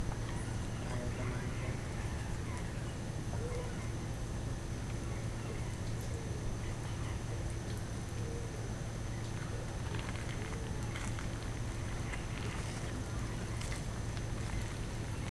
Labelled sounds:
Yucatan Amazon (Amazona xantholora)
- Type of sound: song
- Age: adult
- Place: Mangroves east of Milton Bight, José Santos Guardiola, Bay Islands (Roatán), Honduras
- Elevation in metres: 10
- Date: 2020-01-19 07:00